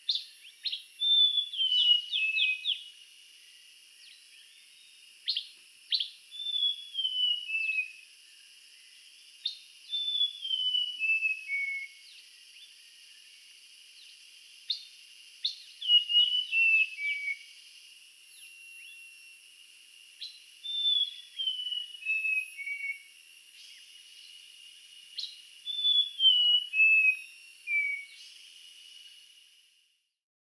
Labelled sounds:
Moustached Babbler (Malacopteron magnirostre)
- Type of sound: song